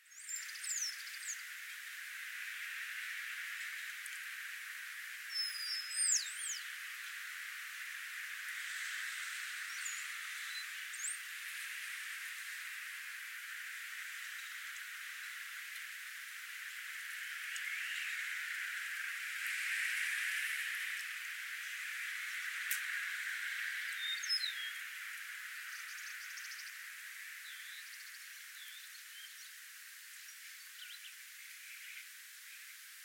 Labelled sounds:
Common Starling (Sturnus vulgaris)
- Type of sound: song
- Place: Peterborough, Peterborough County, Ontario, Canada
- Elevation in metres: 220
- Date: 2015-03-14 18:30
- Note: Not sure if this is the regular call of a European Starling or if it is one of the many imitations it does. It sure sounds like Eastern Meadowlark song followed by their mechanic rattle. In this neighborhood this is by far the most imitated type of call and Sibleys mentions "Song mainly quiet, harsh rattling with some high, thin, slurred whistles."...so this may just be a Starlings natural song. Might post in forum to see what experts say